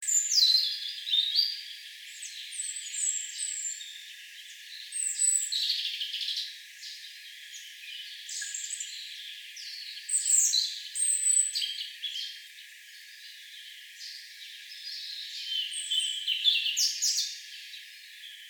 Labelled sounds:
European Robin (Erithacus rubecula)
- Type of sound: song
- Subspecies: tataricus
- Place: Cheboksary, gorod Cheboksary, Республика Чувашская - Чувашия, Russian Federation
- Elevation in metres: 190
- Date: 2014-06-10 09:00